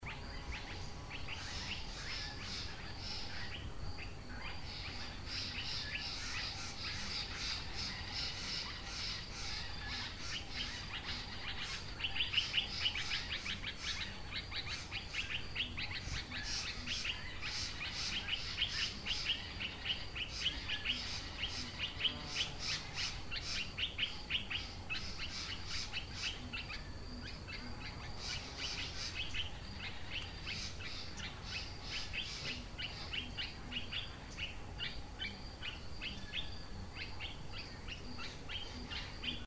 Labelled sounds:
Collared Palm Thrush (Cichladusa arquata)
- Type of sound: alarm call
- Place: Mahove Tent Camp, Gonarezhou National Park, Zimbabwe
- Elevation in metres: 170
- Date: 2016-06-28 07:00
- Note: Alarm calls by the Palm Thrush (churring sound) together with a Dark-capped Bulbul reacting to the presence of a Slender Mongoose. Both birds were calling from a low Combretum bush on the banks of the Runde River